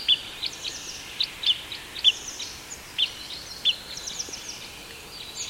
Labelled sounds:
Parrot Crossbill (Loxia pytyopsittacus)
- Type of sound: flight call
- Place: Tärnan, Stockholms län, Sweden
- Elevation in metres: 50
- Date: 2018-04-30 06:17
- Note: Two types of calls, both from Loxia, but which one(s)? Thanks to Piotr Szczypinski I now know the lower pitched call in the foreground is Loxia pytyopsittacus and the higher pitched call in the background is Loxia curvirostra